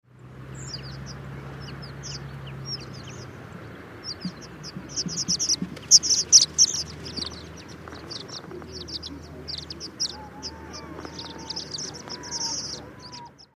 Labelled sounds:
Horned Lark (Eremophila alpestris)
- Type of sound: alarm call
- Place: Heligoland, Schleswig Holstein, Germany
- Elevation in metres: 6
- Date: 2009-10-12 11:00
- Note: flock of about 20 birds calling nervously, then flushed and flying off